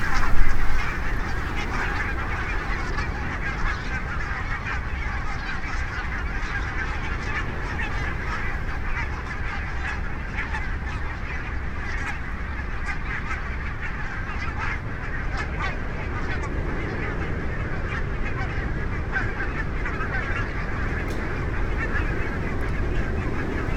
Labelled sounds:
Barnacle Goose (Branta leucopsis)